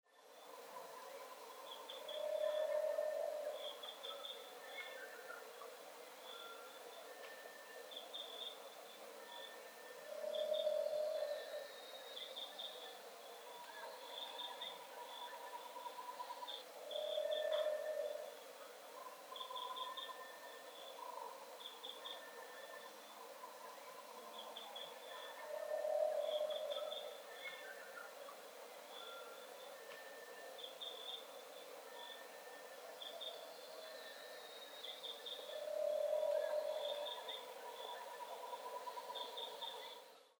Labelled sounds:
Yellow-spotted Barbet (Buccanodon duchaillui)
- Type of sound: song
- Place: Kanyanchu, Kibale Forest, Uganda
- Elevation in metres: 1400
- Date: 2015-03-05 07:11